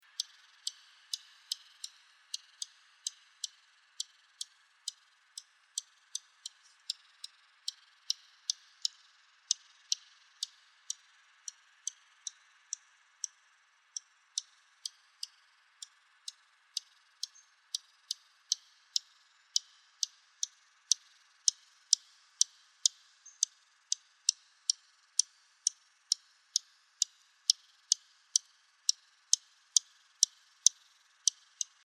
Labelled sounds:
Dark-eyed Junco (Junco hyemalis)
- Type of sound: call
- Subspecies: dorsalis
- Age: adult
- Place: Scott Able Canyon, Sacramento Mountains, Otero County, New Mexico, United States
- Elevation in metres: 2600
- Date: 2020-06-18 11:37
- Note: 5-7 m up in a fir, giving 'smack' calls (Pieplow terminology), perhaps agitated at our presence